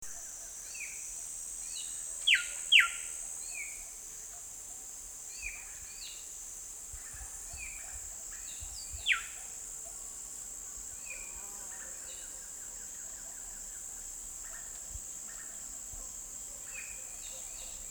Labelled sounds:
Hauxwell's Thrush (Turdus hauxwelli)
- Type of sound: song
- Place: Rio Branco, Rio Branco, Acre, Brazil
- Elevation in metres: 160
- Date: 2014-08-04 15:57